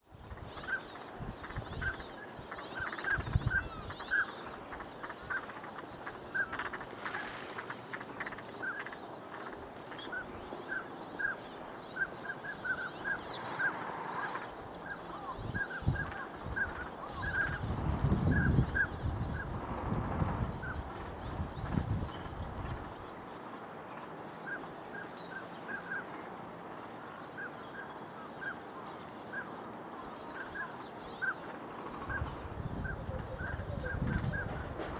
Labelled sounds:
Northern Pintail (Anas acuta)
- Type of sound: call
- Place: Ueno-Kōen (Ueno Park) (near Taito City), Tokyo, Japan
- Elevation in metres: 10
- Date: 2013-03-01 11:08
- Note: The low continuous 1-noted call between 1,200-2,500Hz